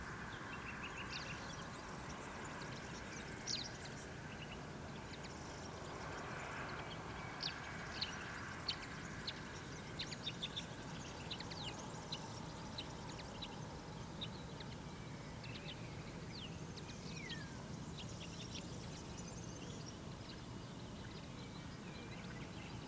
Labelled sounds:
Tawny Pipit (Anthus campestris)
- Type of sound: flight call
- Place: Leucate, Aude, Languedoc-Roussillon, France
- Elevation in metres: 40
- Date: 2018-02-18 08:00